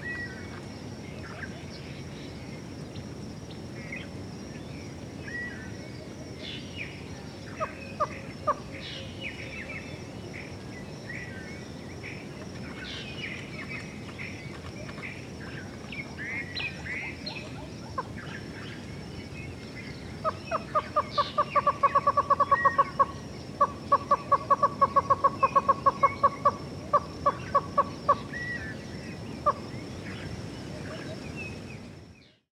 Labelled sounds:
Southern Yellow-billed Hornbill (Tockus leucomelas)
- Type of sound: call